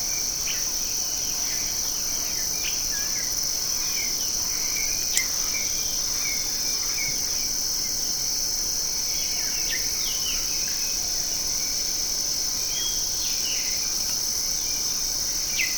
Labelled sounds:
Cockerell's Fantail (Rhipidura cockerelli)
- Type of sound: call